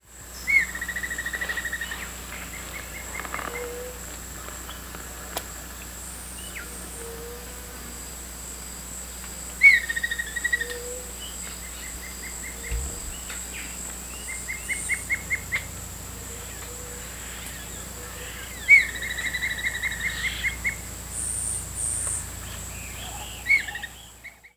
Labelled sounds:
Brown-crested Flycatcher (Myiarchus tyrannulus)
- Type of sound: song
- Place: Finca La Bretaña, Vereda Guaracuara, San Luis de Palenque, Casanare, Colombia
- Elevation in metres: 190
- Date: 2012-07-06 09:00